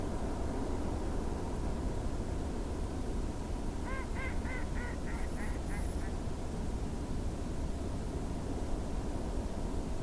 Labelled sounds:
Mallard (Anas platyrhynchos)
- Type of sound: call
- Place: Strandcamping Groede, camping in Zeeland direct aan zee (near Groede), Sluis, Zeeland, Netherlands
- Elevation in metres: 0
- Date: 2020-10-19 06:21